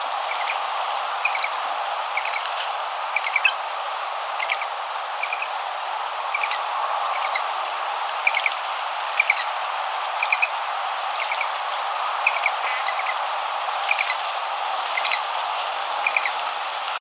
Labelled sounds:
Great Grey Shrike (Lanius excubitor)
- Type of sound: song
- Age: adult
- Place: Borskiy Rayon, Nizhegorodskaya oblast', Russian Federation
- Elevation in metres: 70
- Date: 2020-04-11 15:40
- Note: near the lake